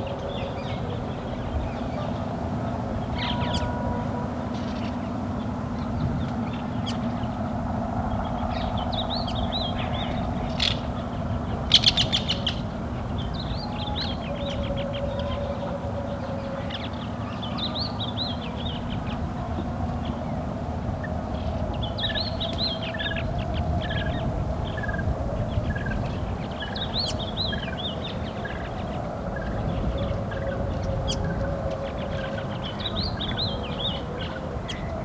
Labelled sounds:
Northern Crombec (Sylvietta brachyura)